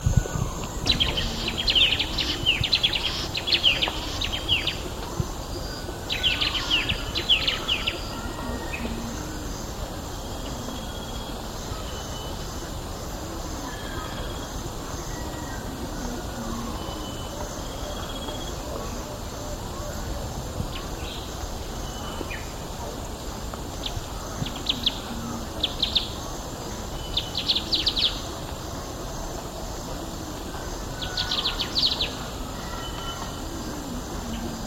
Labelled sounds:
Golden Cuckooshrike (Campochaera sloetii)
- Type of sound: song
- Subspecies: sloetii
- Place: Waropen Atas, Papua, Indonesia
- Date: 2007-05-01 06:28